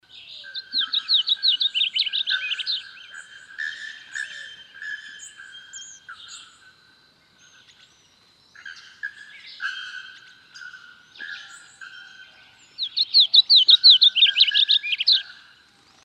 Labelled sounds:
Southern Yellowthroat (Geothlypis velata)
- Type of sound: song
- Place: Itanhaem. Chacaras Bopiranga, Brazil
- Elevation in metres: 10
- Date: 2001-10-03 06:48